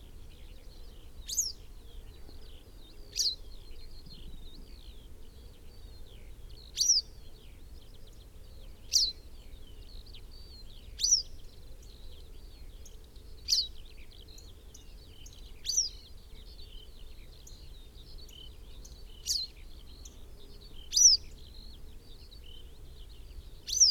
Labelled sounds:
Western Yellow Wagtail (Motacilla flava)